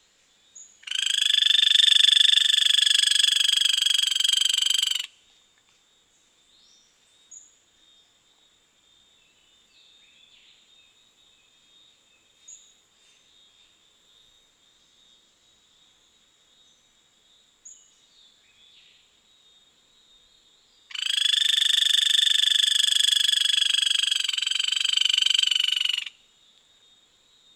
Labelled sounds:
Grey-crowned Woodpecker (Colaptes auricularis)
- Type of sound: call